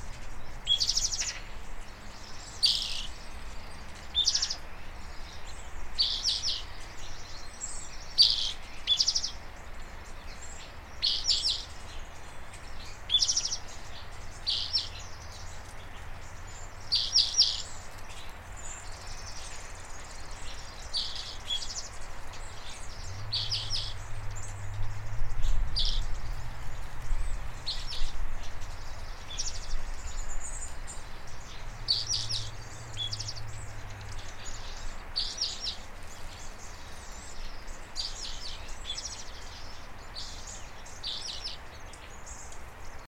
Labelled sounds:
Spotted Towhee (Pipilo maculatus)
- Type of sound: jumbled song